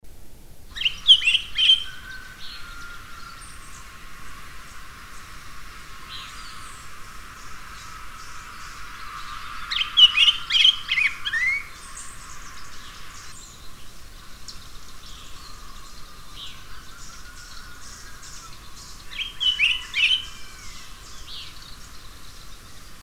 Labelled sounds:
Black-backed Grosbeak (Pheucticus aureoventris)
- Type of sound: song
- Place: Ex Hacienda El Pensil, Tenjo, Cundinamarca, Colombia
- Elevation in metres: 2675
- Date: 2000-04-13 17:36